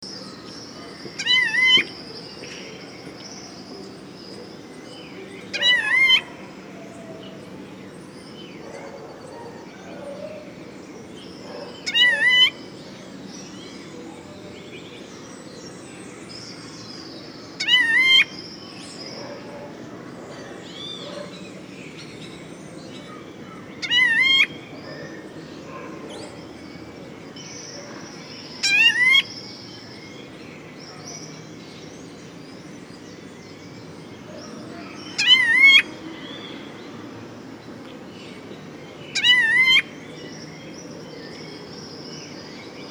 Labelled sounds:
Spectacled Thrush (Turdus nudigenis)
- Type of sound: call
- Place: Limon, Maracay, Aragua, Venezuela
- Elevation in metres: 480
- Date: 2009-02-13 08:00